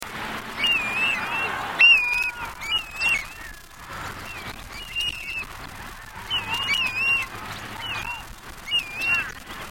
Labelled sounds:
Grey Plover (Pluvialis squatarola)
- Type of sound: Call
- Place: Velddrif, South Africa
- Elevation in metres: 10
- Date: 2009-11-03 12:45